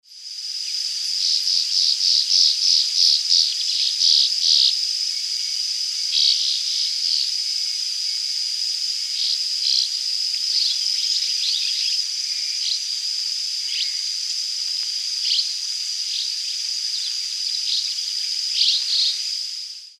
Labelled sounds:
Southern Rough-winged Swallow (Stelgidopteryx ruficollis)
- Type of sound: song
- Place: Acambuco, Tartagal, Salta, Argentina
- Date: 2005-08-10